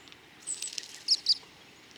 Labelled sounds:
Buff-bellied Pipit (Anthus rubescens)
- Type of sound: flight call
- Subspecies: rubescens
- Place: Arrondissement de Quimper (near Île-de-Sein), Finistère, Bretagne, France
- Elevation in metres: 10
- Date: 2023-10-02 09:30